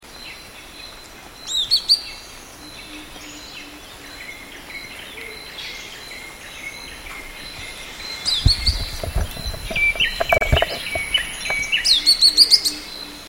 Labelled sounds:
Violet Cuckoo (Chrysococcyx xanthorhynchus)
- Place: Near Sabang, Palawan, Philippines
- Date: 2009-04-25 08:00